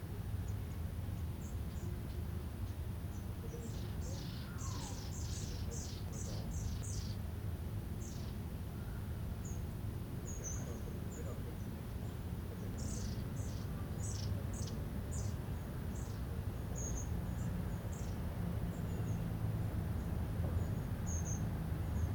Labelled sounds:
Long-tailed Tit (Aegithalos caudatus)
- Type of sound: call
- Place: Arnhem, Arnhem, Gelderland, Netherlands
- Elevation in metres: 10
- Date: 2014-10-04 07:00
- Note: Small group of LTT's in the garden